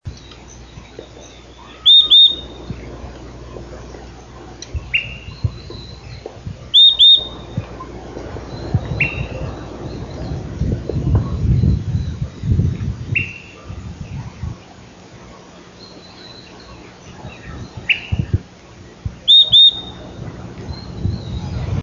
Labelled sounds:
Purple-throated Euphonia (Euphonia chlorotica)
- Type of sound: call
- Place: Parnamirim_West of Pernambuco State, Brazil
- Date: 2004-07-09